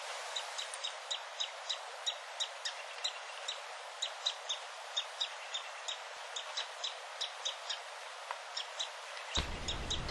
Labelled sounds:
Winter Wren (Troglodytes hiemalis)
- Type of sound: call
- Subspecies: hiemalis
- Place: Ojito de San Antonio Open Space, United States
- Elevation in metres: 2000
- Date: 2011-02-20 08:30